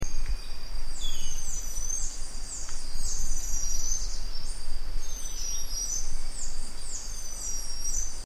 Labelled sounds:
Andean Laniisoma (Laniisoma buckleyi)
- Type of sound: song
- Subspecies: buckleyi
- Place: Wildsumaco, 5km NW Guagua Sumaco, Napo, Ecuador
- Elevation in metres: 1400
- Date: 2008-09-13 11:00